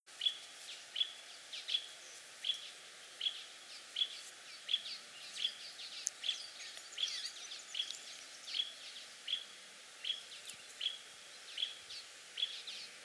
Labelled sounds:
Lesser Honeyguide (Indicator minor)
- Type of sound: song
- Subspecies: teitensis
- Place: Bowling Green, Muthaiga Country Club, Muthaiga, Nairobi County, Kenya
- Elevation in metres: 1700
- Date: 2022-06-25 14:20
- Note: Same bird as XC772032, singing persistently from canopy of same tree on different days over an extended period of time. Recording amplified, notch filter applied at 1000 kHz and high pass filters applied to reduce traffic noise using Audacity